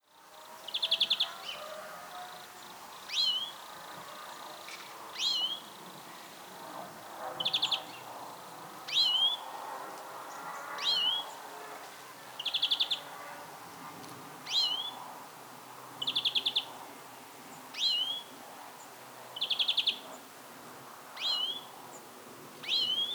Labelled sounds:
European Greenfinch (Chloris chloris)
- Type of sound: song
- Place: Souel, Tarn, Occitanie, France
- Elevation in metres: 300
- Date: 2017-03-26 19:30
- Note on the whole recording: Nemobius sylvestris cricket in the background. High-pass filter (2000Hz, 6dB)